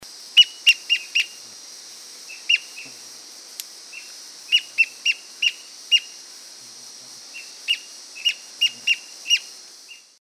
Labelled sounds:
Ferruginous Antbird (Drymophila ferruginea)
- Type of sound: call
- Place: Conceicao do Castelo. Fazenda Pindobas IV, Brazil
- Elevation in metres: 1200
- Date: 2001-01-27 10:49
- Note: Montane humid forest. Two birds